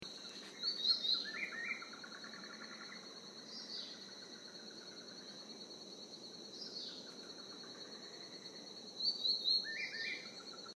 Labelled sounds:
White-breasted Wood Wren (Henicorhina leucosticta)
- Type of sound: song
- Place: Tabasco, Mexico
- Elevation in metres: 30
- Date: 2014-05-11 09:30